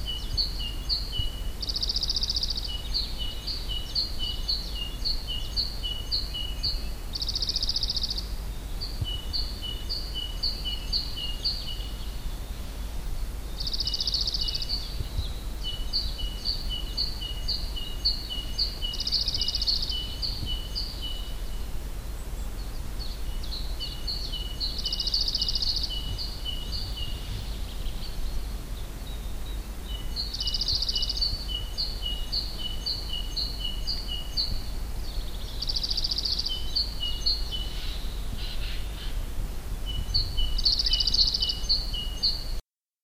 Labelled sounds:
Great Tit (Parus major)